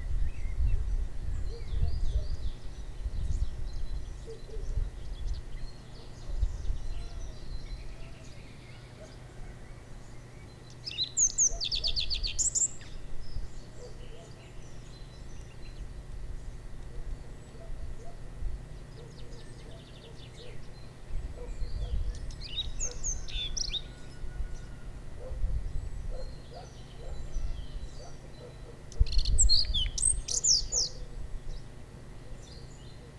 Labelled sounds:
Common Redstart (Phoenicurus phoenicurus)
- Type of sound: song